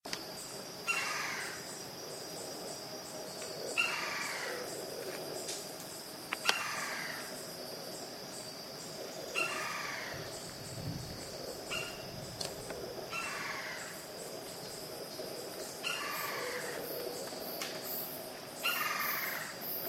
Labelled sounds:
Lineated Woodpecker (Dryocopus lineatus)
- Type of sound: call
- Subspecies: lineatus
- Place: Wildsumaco, 5km NW Guagua Sumaco, Napo, Ecuador
- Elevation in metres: 1400
- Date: 2011-10-15
- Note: In secondary forest about 10 m up in a dead cecropia calling for several minutes